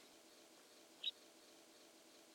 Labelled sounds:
Red Crossbill (Loxia curvirostra)
- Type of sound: flight call, nocturnal flight call
- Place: Coudray, Mayenne, Pays de la Loire, France
- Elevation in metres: 70
- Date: 2020-11-05 07:30